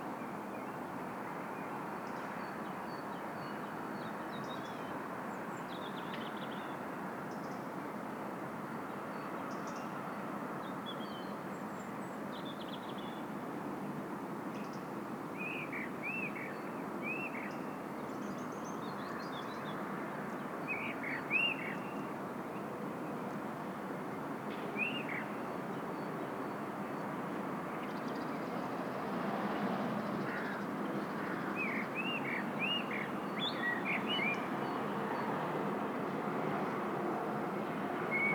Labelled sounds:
Common Blackbird (Turdus merula)